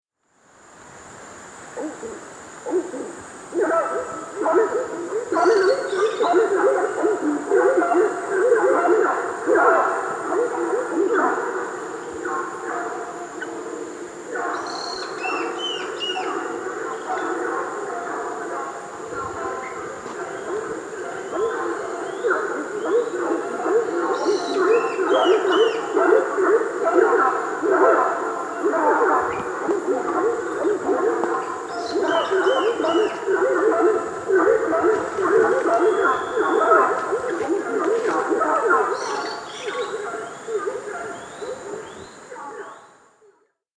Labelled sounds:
Horned Screamer (Anhima cornuta)
- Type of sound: call
- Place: R’o Yanayacu area near Muyuna lodge, Loreto, Peru
- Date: 2010-08-02 7:30